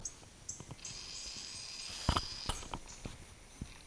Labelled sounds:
Three-striped Warbler (Basileuterus tristriatus)
- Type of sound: flight call
- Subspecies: sanlucasensis
- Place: Santa Cecilia, Serrania de San Lucas, Colombia
- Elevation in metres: 1550
- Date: 2010-01-09 07:00